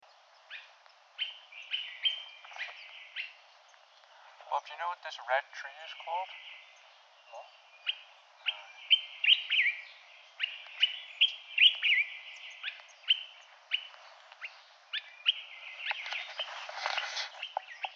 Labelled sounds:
Dark-capped Bulbul (Pycnonotus tricolor)
- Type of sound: call
- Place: Gwassi Hills, Kenya
- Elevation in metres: 2100
- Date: 2012-02-23 09:30